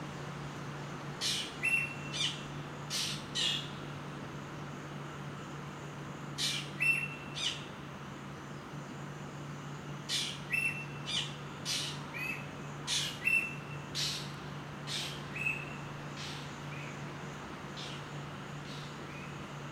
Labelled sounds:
Black Drongo (Dicrurus macrocercus)
- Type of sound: song